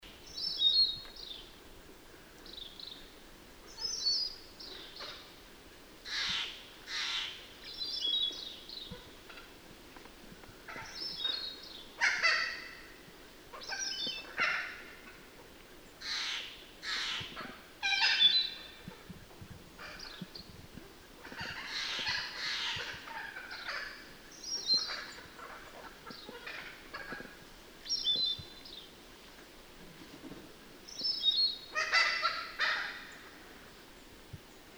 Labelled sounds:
Russet Nightingale-Thrush (Catharus occidentalis)
- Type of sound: song
- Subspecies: olivascens
- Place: Cerro Cinco Millas, near Madera, Chihuahua, Mexico
- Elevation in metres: 2600
- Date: 2013-08-10 13:00
- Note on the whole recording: Individual No 2 recorded on this date